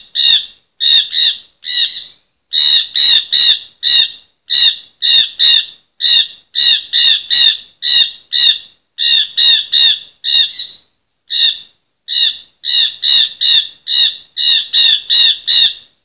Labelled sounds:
Golden-capped Parakeet (Aratinga auricapillus)
- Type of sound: song